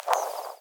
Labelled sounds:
Tree Pipit (Anthus trivialis)
- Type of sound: flight call
- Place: Bonchurch Down (near Ventnor), Isle of Wight, England, United Kingdom
- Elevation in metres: 160
- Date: 2021-04-20 09:06
- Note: Flyover. Migrant. Edited/cut due to strong winds